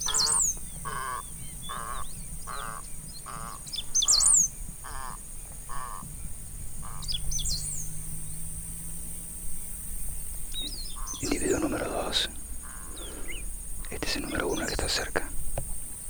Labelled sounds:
Ibera Seedeater (Sporophila digiacomoi)
- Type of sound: song